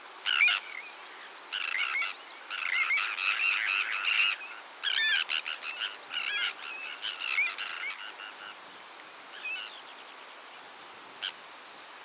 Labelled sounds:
Sandwich Tern (Thalasseus sandvicensis)
- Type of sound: flight call